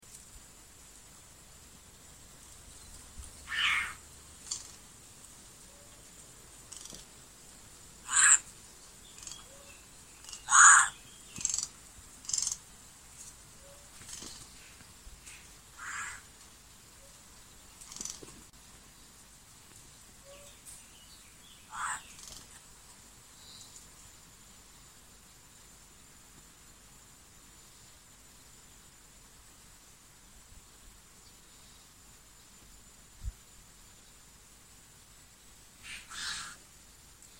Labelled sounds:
Eurasian Hoopoe (Upupa epops)
- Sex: female, male
- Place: Arrondissement d'Arles (near Fontvieille), Bouches-du-Rhône, Provence-Alpes-Côte d'Azur, France
- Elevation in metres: 20
- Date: 2019-03-30 11:00
- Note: Mating ritual ? Two individuals are on the ground, one running after the other, making circles and emitting raucous calls